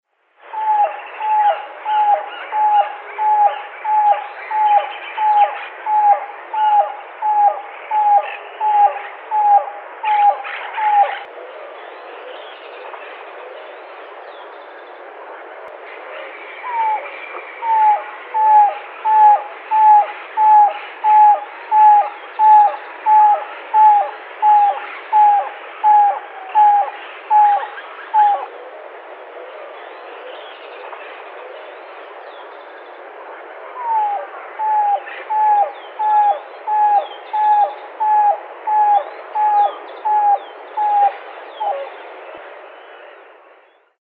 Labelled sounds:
Ash-colored Cuckoo (Coccycua cinerea)
- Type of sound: song
- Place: Otamendi, Campana, Buenos Aires, Argentina